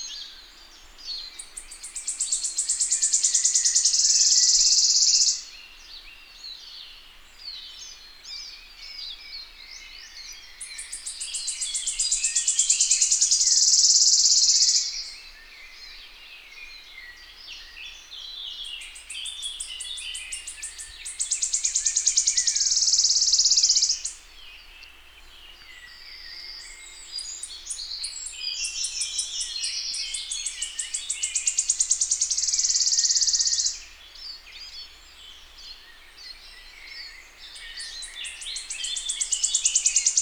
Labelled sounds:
Wood Warbler (Phylloscopus sibilatrix)
- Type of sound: song